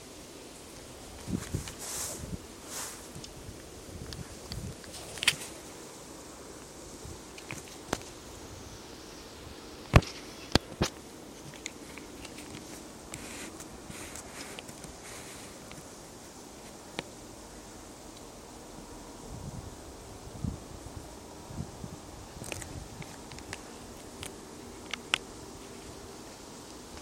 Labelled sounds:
Dusky Warbler (Phylloscopus fuscatus)
- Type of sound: call